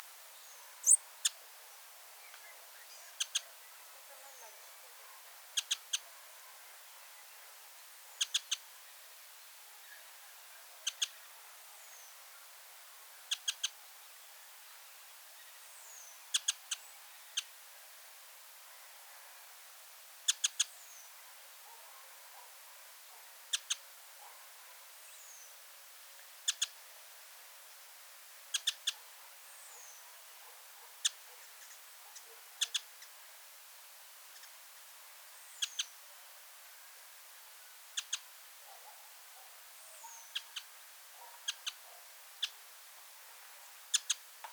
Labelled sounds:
Stripe-headed Sparrow (Peucaea ruficauda)
- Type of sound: call
- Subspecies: acuminata
- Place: Tres de Mayo, Emiliano Zapata, Morelos, Mexico
- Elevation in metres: 1500
- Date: 2020-09-20 07:30